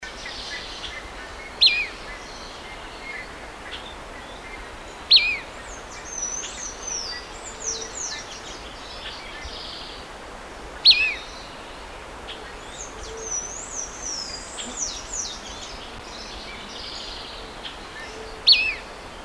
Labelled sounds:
Small-billed Elaenia (Elaenia parvirostris)
- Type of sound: call
- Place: Salta: Aguas Calientes, Reserva Nacional Pizarro, Argentina
- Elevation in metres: 550
- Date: 2019-10-19 08:40
- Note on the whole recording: Single bird in lower canopy